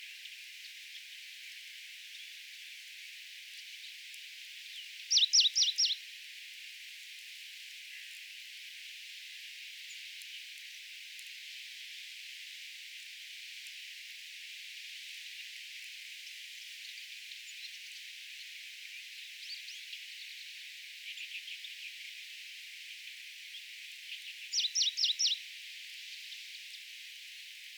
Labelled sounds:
Dusky Warbler (Phylloscopus fuscatus)
- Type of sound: song